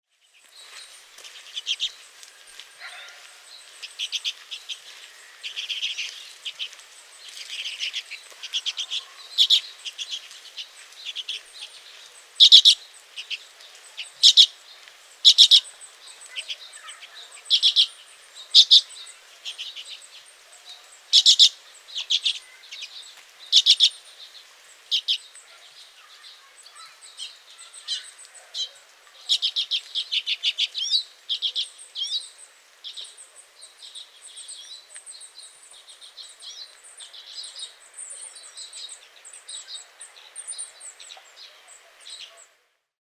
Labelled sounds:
Common Redpoll (Acanthis flammea)
- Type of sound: call
- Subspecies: rostrata
- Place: Blönduós, Northwestern Region, Iceland
- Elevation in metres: 0
- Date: 2017-08-07 15:30